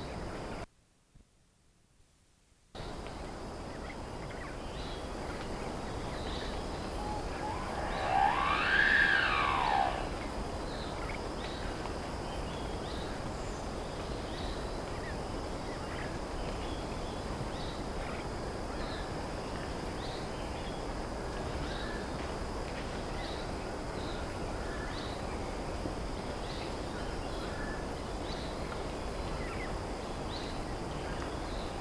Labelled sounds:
Wattled Guan (Aburria aburri)
- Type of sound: song